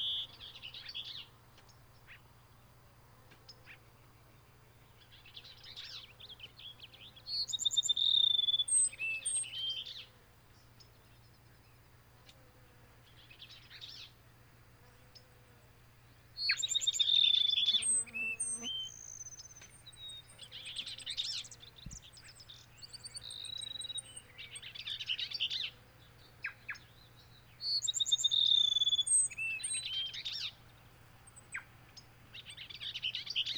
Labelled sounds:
Cassin's Sparrow (Peucaea cassinii)
- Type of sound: song